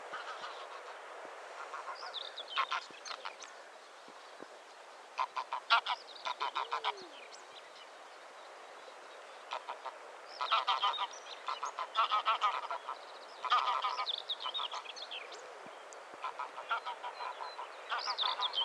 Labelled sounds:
Greylag Goose (Anser anser)
- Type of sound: call
- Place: Falsterbo, Nabben, Sweden
- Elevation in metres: 2
- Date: 2010-05-27 05:18